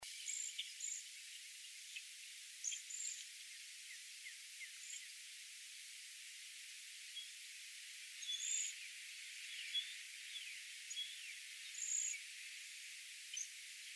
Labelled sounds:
Cedar Waxwing (Bombycilla cedrorum)
- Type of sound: call
- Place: Paint Creek Trail--Gallagher to Gunn, Oakland County, Michigan, United States
- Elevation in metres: 260
- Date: 2016-04-14 11:30